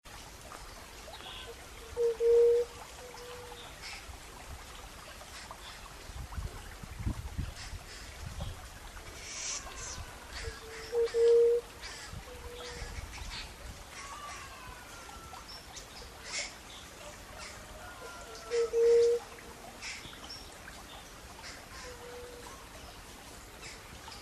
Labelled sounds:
White-tipped Dove (Leptotila verreauxi)
- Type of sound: song
- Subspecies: decolor
- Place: Parque Nacional Machalilla, Manabí, Ecuador
- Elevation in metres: 60
- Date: 2012-07-25 11:00